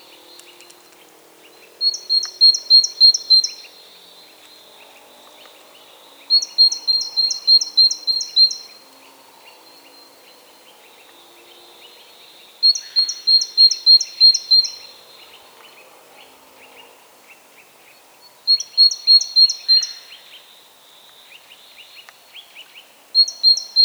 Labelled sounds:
Great Tit (Parus major)
- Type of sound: song